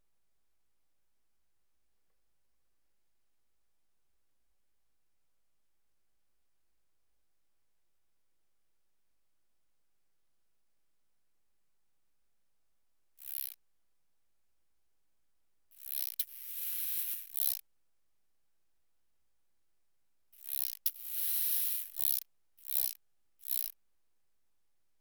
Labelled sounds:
Arcyptera fusca
- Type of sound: calling song